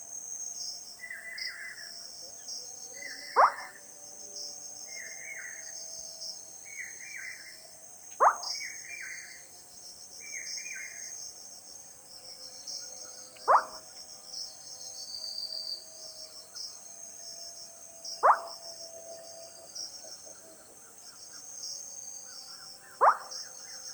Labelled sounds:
Indian Scops Owl (Otus bakkamoena)
- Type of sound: call